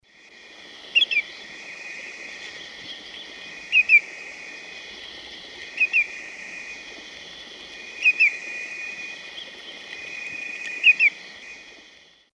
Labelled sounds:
Lesser Yellowlegs (Tringa flavipes)
- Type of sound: flight call, flight calls
- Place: Sucumbíos: Río Napo near 'La Selva Lodge', Ecuador
- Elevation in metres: 213